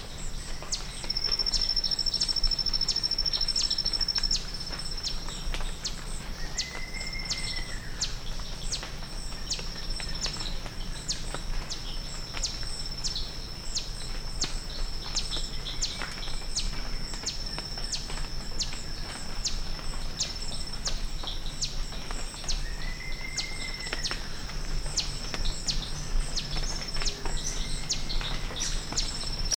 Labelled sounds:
Green Honeycreeper (Chlorophanes spiza)
- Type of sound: call